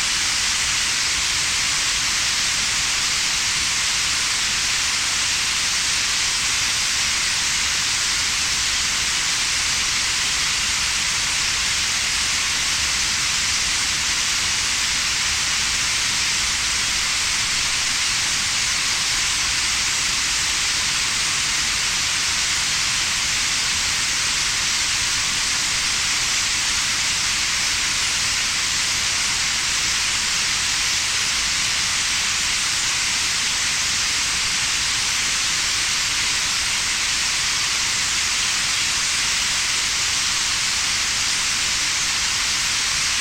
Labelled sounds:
Common Starling (Sturnus vulgaris)